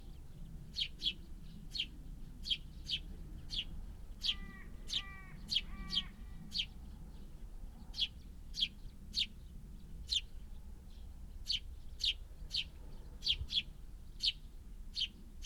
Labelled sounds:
Eurasian Tree Sparrow (Passer montanus)
- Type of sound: call, flight call
- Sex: female, male
- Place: Ryedale District (near West Lutton), North Yorkshire, England, United Kingdom
- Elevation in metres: 100
- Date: 2014-01-05 08:20
- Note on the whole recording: Tree sparrow soundscape ... not filtered ... parabolic ... single bird ... calls more actively when other birds fly over